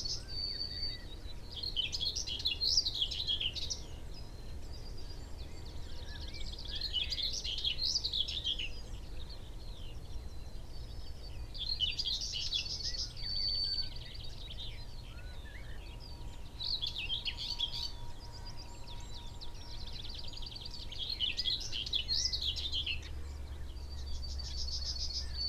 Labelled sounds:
Common Chiffchaff (Phylloscopus collybita)